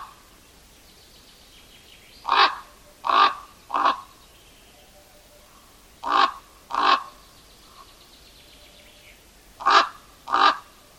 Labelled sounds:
Northern Raven (Corvus corax)
- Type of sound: call